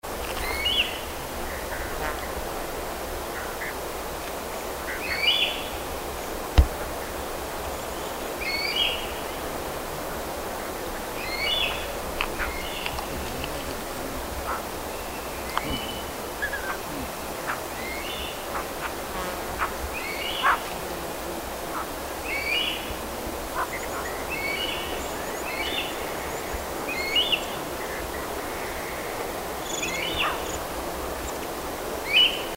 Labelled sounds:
Mountain Hawk-Eagle (Nisaetus nipalensis)
- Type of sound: call
- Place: Road to Chele La, Bhutan
- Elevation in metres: 3800
- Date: 2012-11-04 12:30
- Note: Three birds that had flown over me. Not sure if they had landed but were drifting lower when I recorded this. They disappeared behind the pine was standing under and I couldn't see if they were still flying or if they had landed